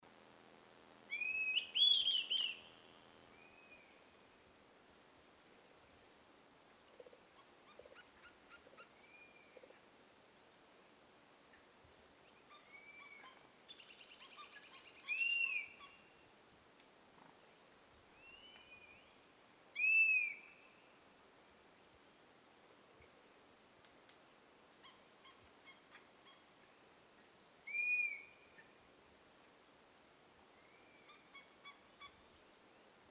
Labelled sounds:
Dusky-capped Flycatcher (Myiarchus tuberculifer)
- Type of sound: call
- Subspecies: olivascens
- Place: Palo Injerto, Reserva Monte Mojino, Álamos, Sonora, Mexico
- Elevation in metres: 400
- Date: 2014-12-15 07:10
- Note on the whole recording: seemingly counter-calling (several call types) before sunrise